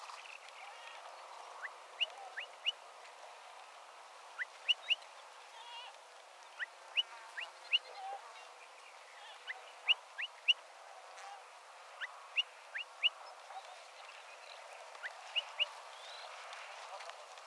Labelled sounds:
Thick-billed Lark (Ramphocoris clotbey)
- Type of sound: call
- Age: adult
- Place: Boumalne Dades, Ouarzazate Province, Drâa-Tafilalet, Morocco
- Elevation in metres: 1500
- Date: 2024-03-13 12:00
- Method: in the hand